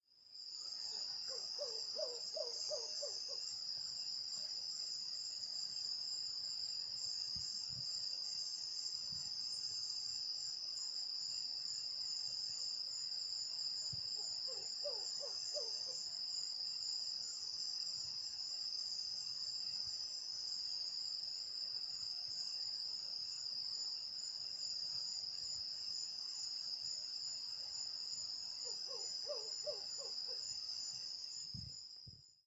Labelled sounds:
Mottled Owl (Strix virgata)
- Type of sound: song
- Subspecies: borelliana
- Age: adult
- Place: Acceso al Parque Provincial Teyú Cuaré, departamento San Ignacio, Misiones, Argentina
- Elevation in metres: 200
- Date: 2019-06-17 19:35
- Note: Un individuo vocalizando desde borde de selva, en el acceso al Parque Provincial Teyú Cuaré